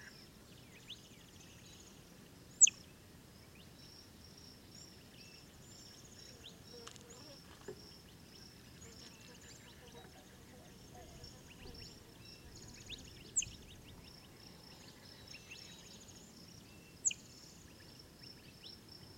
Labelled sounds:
Rufous-winged Sparrow (Peucaea carpalis)
- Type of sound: song